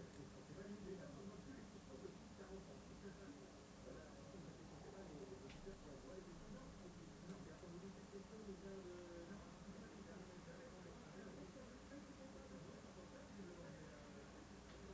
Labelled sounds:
Eurasian Eagle-Owl (Bubo bubo)
- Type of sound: song